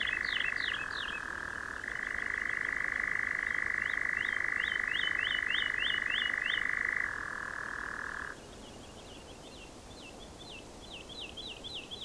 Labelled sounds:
European Nightjar (Caprimulgus europaeus)
- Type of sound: song